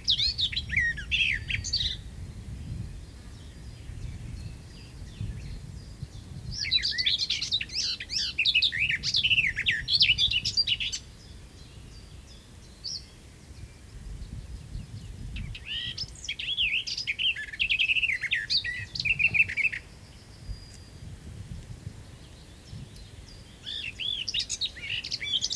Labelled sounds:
Garden Warbler (Sylvia borin)
- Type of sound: song